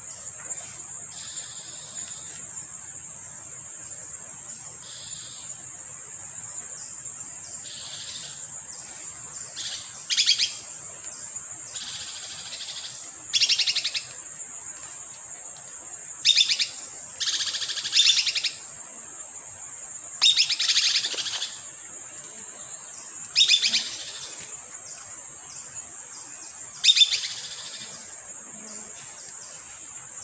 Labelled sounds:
Zeledon's Antbird (Percnostola zeledoni)
- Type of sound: call
- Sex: female, male
- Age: adult
- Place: Lower Valle de Anchicaya, off Valle del Cauca, Colombia
- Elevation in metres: 600
- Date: 2020-12-11 13:00